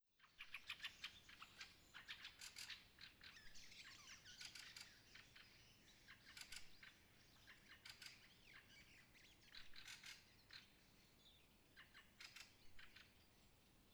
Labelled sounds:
Fieldfare (Turdus pilaris)
- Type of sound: call
- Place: Gladtjärn, Smedjebacken Municipality, Dalarnas län, Sweden
- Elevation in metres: 120
- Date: 2022-04-25 21:30